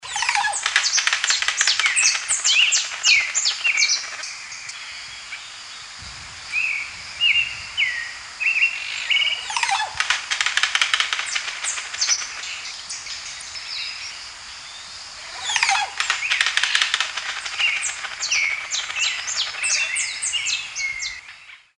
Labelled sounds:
Crested Oropendola (Psarocolius decumanus)
- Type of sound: song
- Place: Rio Aguapey, Corrientes, Argentina
- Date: 2003-12-01